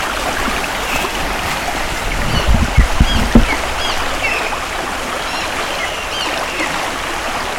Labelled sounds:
Pacific Baza (Aviceda subcristata)
- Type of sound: call
- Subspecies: proxima
- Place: Near Torokina, Autonomous Region of Bougainville, Papua New Guinea
- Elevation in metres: 20
- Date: 2014-02-26 15:30
- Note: Mobbed by treeswifts